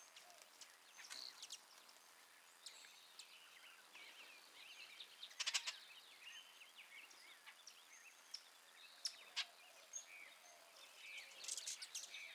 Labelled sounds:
Bullock's Oriole (Icterus bullockii)